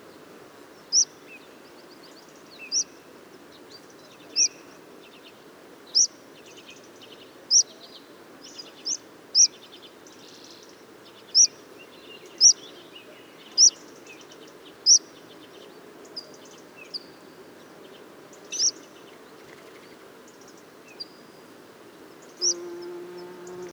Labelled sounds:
Water Pipit (Anthus spinoletta)